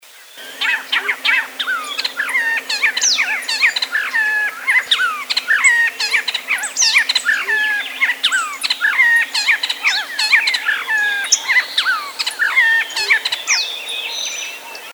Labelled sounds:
White-edged Oriole (Icterus graceannae)
- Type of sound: song
- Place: Jorupe reserve, east of Macará, Loja, Ecuador
- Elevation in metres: 650
- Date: 2003-01-26 08:30